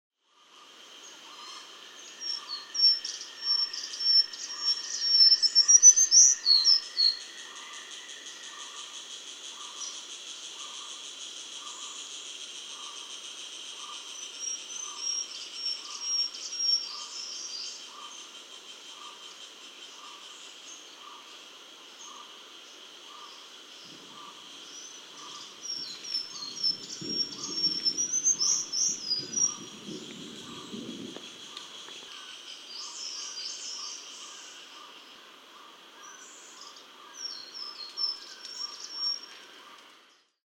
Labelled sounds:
White-gorgeted Flycatcher (Anthipes monileger)